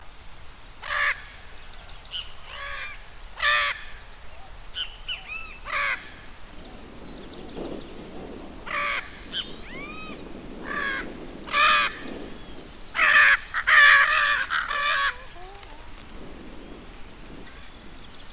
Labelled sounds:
Lear's Macaw (Anodorhynchus leari)
- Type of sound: call
- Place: West of Jeremoabo, Bahia, Brazil
- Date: 2004-01-25 09:00
- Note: ID certainty 100%. (Archiv. tape 301 side A track 52 seq. A)